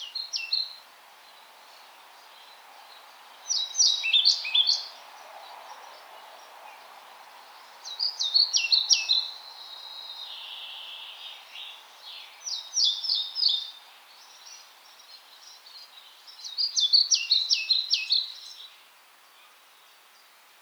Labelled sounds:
European Pied Flycatcher (Ficedula hypoleuca)
- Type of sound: song